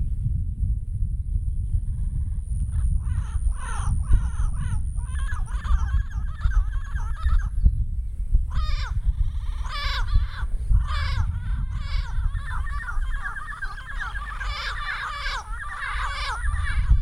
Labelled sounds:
Yellow-naped Amazon (Amazona auropalliata)
- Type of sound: masl approx song